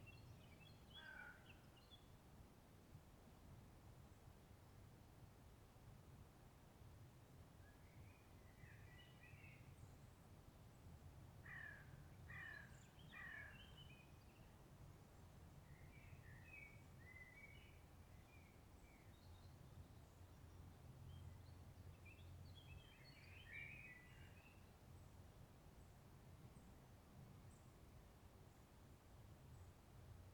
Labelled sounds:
Common Chiffchaff (Phylloscopus collybita)